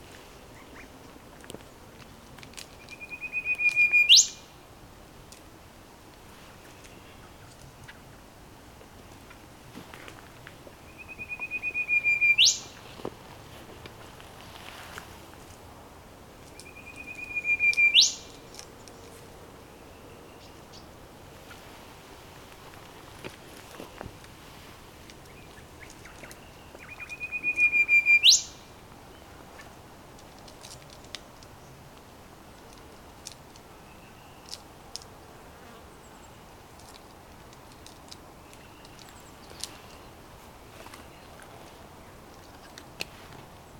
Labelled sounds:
Australian Golden Whistler (Pachycephala pectoralis)
- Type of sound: song
- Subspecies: youngi
- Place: Cranbourne South, Victoria, Australia
- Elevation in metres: 80
- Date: 2015-07-11 15:30
- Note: Singing loudly in midstorey of eucalypts